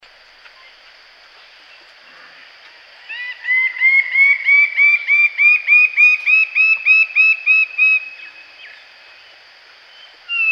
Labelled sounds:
Lesser Bird-of-paradise (Paradisaea minor)
- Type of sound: call
- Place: Anji Valley nr Mt Hagen Enga province, Papua New Guinea
- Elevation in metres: 2000
- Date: 2007-07-03 08:23
- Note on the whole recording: Same individual(s) as just uploaded with XC409176